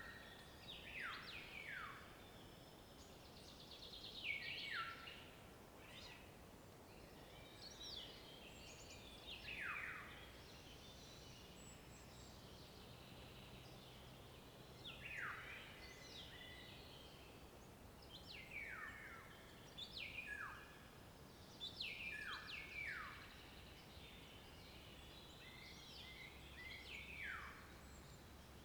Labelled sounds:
Eurasian Golden Oriole (Oriolus oriolus)